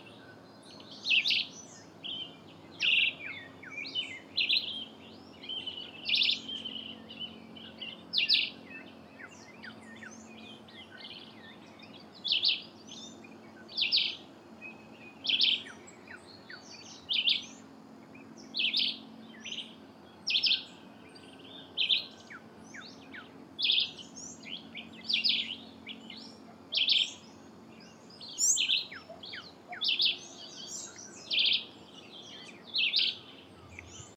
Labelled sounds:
Chivi Vireo (Vireo chivi)
- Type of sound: song